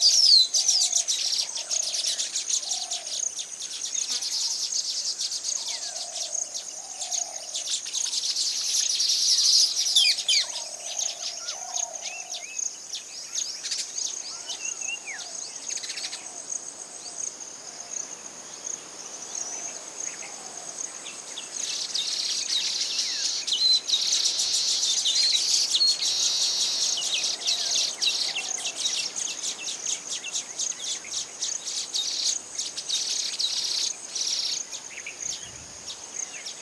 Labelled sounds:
Baya Weaver (Ploceus philippinus)
- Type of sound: call